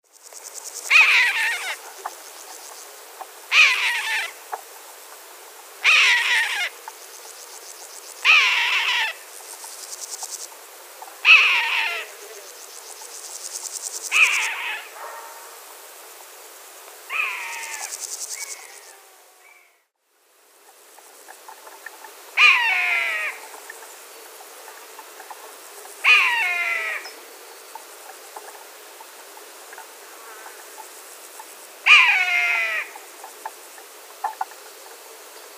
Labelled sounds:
Common Buzzard (Buteo buteo)
- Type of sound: call, flight call
- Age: juvenile
- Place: Walheim, Baden-Württemberg, Germany
- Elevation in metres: 240
- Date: 2014-07-18
- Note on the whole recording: Juvenile calling in flight, then perched. Edge of forest. Evening of a hot summerday, windy